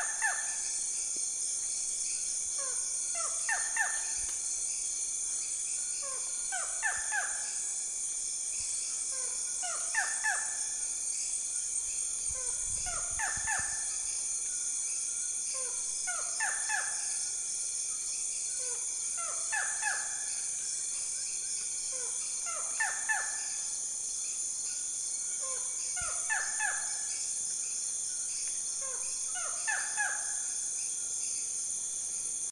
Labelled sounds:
Lined Forest Falcon (Micrastur gilvicollis)
- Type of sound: call